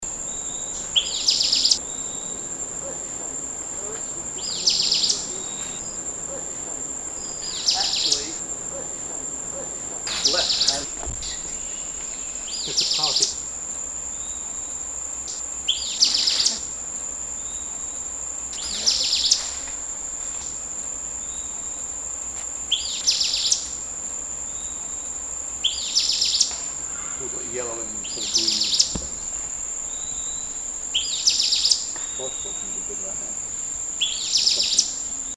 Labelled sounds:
Spot-crowned Euphonia (Euphonia imitans)
- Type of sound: song
- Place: Carara National Park, Puntarenas Province, Costa Rica
- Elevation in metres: 20
- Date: 2014-01-19 10:00